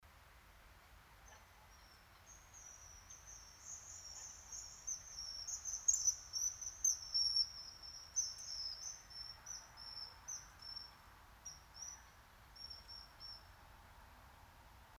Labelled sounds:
Common Kingfisher (Alcedo atthis)
- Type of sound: call, flight call
- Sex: female, male
- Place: Córdoba, Córdoba, Andalucía, Spain
- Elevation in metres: 90
- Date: 2018-01-01